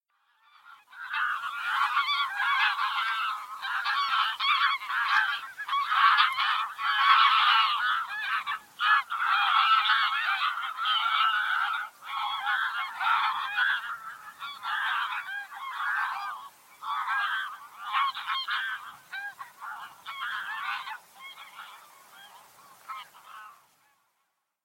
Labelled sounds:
Greylag Goose (Anser anser)
- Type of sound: flight call
- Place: Den Hoorn Texel, Noord-Holland, Netherlands
- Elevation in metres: 0
- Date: 2015-10-05 19:29